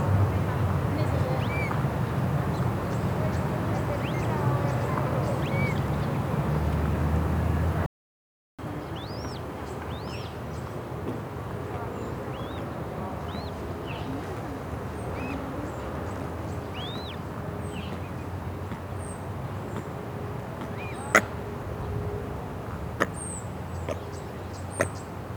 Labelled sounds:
American Coot (Fulica americana)